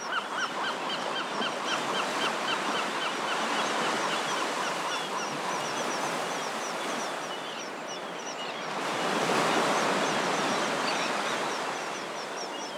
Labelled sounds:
Elegant Tern (Thalasseus elegans)
- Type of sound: call